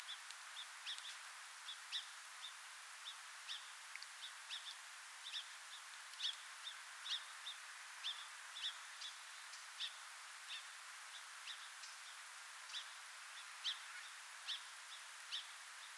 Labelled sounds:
Song Sparrow (Melospiza melodia)
- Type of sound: call
- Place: Smith Bybee Wetlands, North Portland, Multnomah County, Oregon, United States
- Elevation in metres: 0
- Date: 2020-12-12 13:52